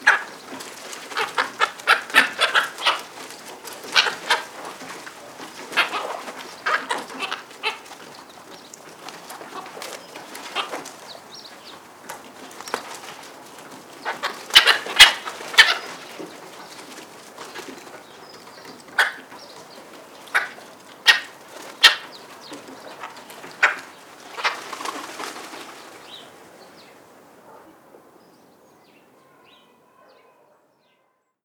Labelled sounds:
Black-headed Gull (Chroicocephalus ridibundus)